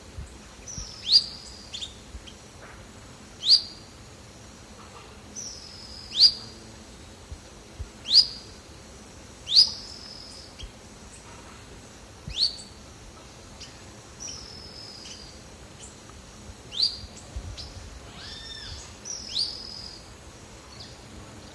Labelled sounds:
Yellow-olive Flatbill (Tolmomyias sulphurescens)
- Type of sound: song